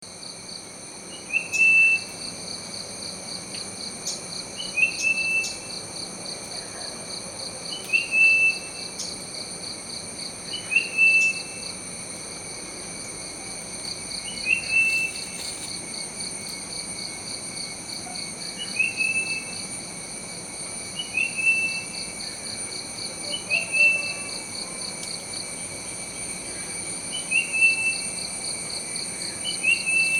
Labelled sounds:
Common Iora (Aegithina tiphia)
- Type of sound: song
- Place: Manipal, Udupi, Karnataka, India
- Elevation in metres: 100
- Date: 2018-07-27 06:00